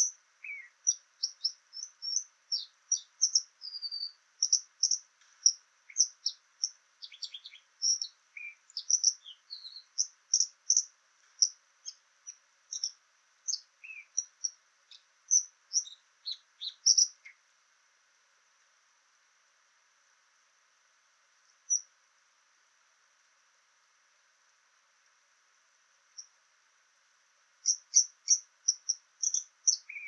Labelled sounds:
White-throated Dipper (Cinclus cinclus)
- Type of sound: song